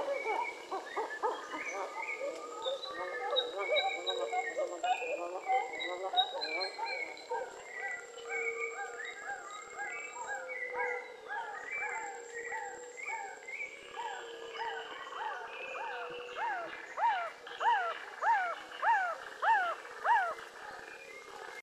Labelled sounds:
Black-tailed Trogon (Trogon melanurus)
- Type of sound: song